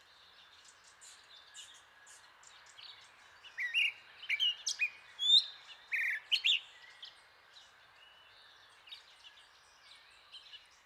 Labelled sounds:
Curve-billed Thrasher (Toxostoma curvirostre)
- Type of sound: song